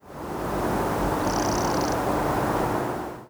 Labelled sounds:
Mistle Thrush (Turdus viscivorus)
- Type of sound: nocturnal flight call
- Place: Tartu, Tartu City, Tartu maakond, Estonia
- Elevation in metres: 70
- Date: 2019-10-03 01:00